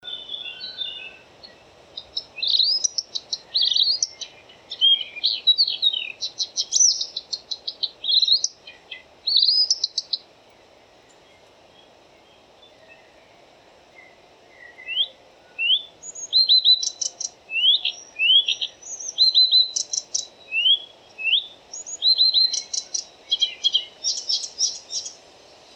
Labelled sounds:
Blyth's Reed Warbler (Acrocephalus dumetorum)
- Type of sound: song
- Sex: male
- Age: adult
- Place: Wohldorfer Wald, Hamburg, Germany
- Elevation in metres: 20
- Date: 2019-06-11 15:00
- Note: Vagrant. Stationary for several weeks and observed by dozens of observers